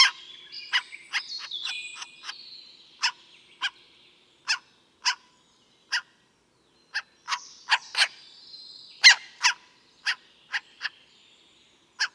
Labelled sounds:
European Green Woodpecker (Picus viridis)
- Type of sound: begging call